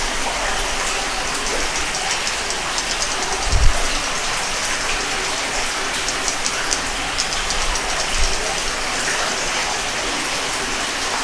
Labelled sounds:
White-rumped Swiftlet (Aerodramus spodiopygius)
- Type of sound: call
- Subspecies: reichenowi
- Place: Aketatagapa Cave, Rotokas, Autonomous Region of Bougainville, Papua New Guinea
- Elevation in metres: 1100
- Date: 2014-06-01 09:00